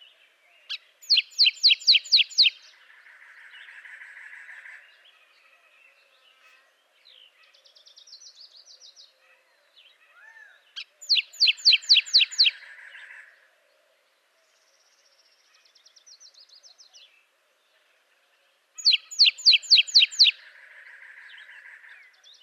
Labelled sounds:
Canyon Towhee (Melozone fusca)
- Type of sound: song